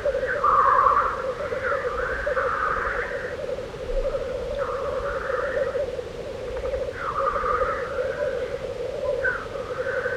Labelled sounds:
Black Grouse (Lyrurus tetrix)
- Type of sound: song